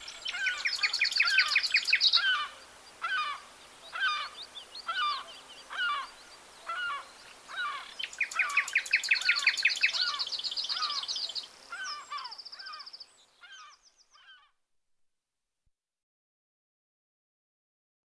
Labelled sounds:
Common Nightingale (Luscinia megarhynchos)
- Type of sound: song